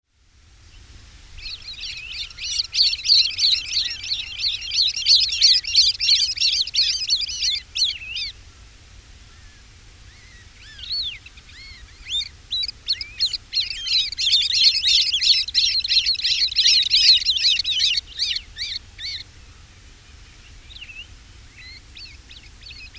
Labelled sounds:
Biscutate Swift (Streptoprocne biscutata)
- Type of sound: flight call, song
- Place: Queimados, Rio de Janeiro, Brazil
- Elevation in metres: 60
- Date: 2020-08-27 08:27
- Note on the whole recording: Grande bando sobrevoando área rural